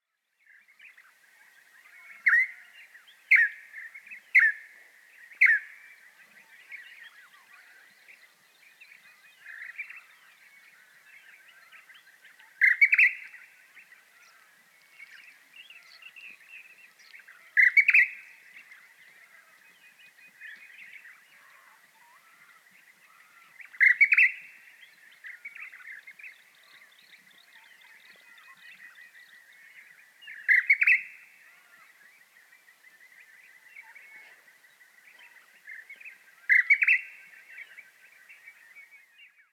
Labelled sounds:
Singing Honeyeater (Gavicalis virescens)
- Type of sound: song
- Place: Tibooburra, New South Wales, Australia
- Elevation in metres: 190
- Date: 2016-09-05 05:30